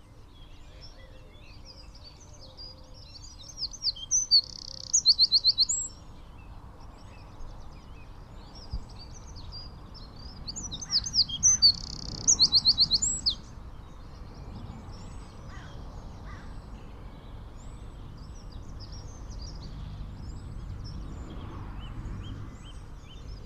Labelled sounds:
Eurasian Wren (Troglodytes troglodytes)
- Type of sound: song